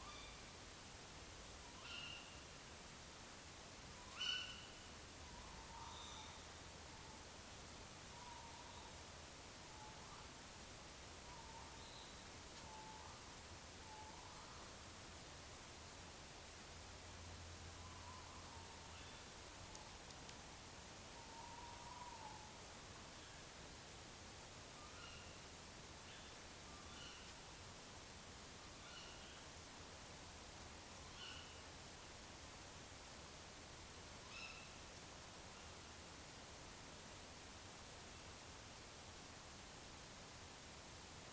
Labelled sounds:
Tawny Owl (Strix aluco)